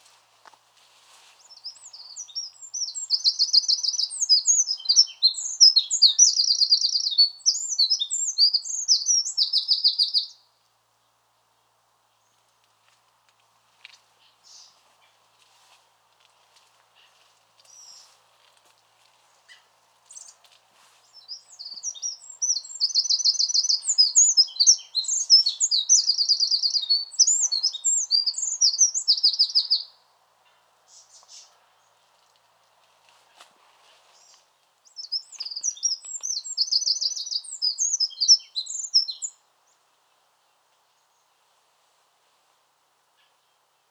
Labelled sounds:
Eurasian Wren (Troglodytes troglodytes)
- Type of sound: song